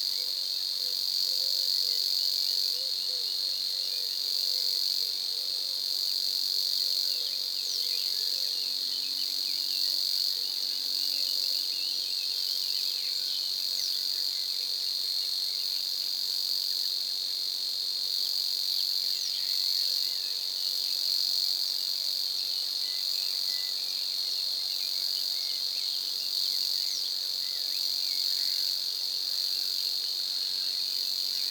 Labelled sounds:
Savi's Warbler (Locustella luscinioides)